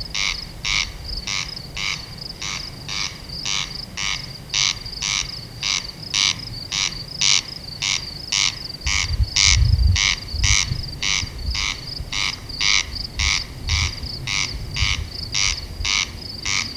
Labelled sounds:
Corn Crake (Crex crex)
- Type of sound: song